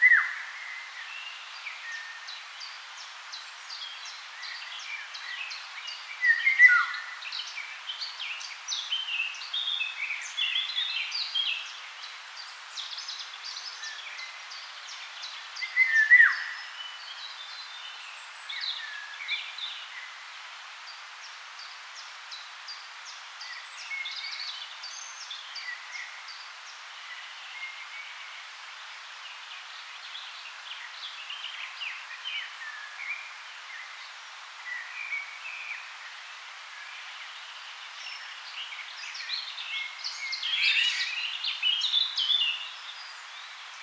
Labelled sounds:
Eurasian Golden Oriole (Oriolus oriolus)